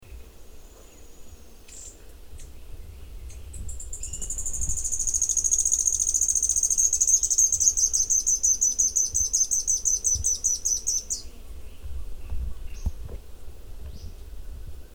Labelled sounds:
Olive Spinetail (Cranioleuca obsoleta)
- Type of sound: song
- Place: Forestal Belga (Cruce Caballero), San Pedro, Misiones, Argentina
- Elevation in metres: 420
- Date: 2019-10-11 09:00